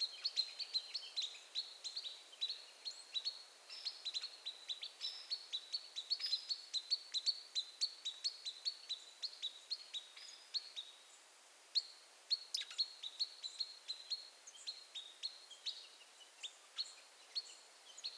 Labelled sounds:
Pygmy Nuthatch (Sitta pygmaea)
- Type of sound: call